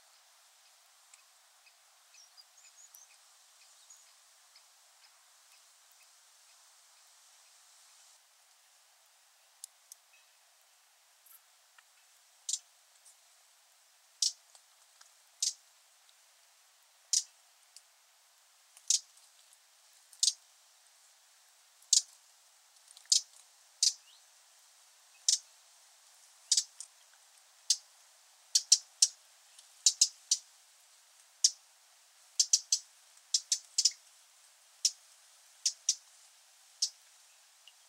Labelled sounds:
Eurasian Wren (Troglodytes troglodytes)